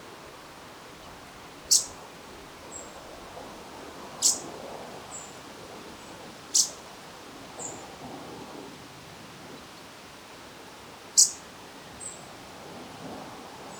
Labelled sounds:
European Robin (Erithacus rubecula)
- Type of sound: call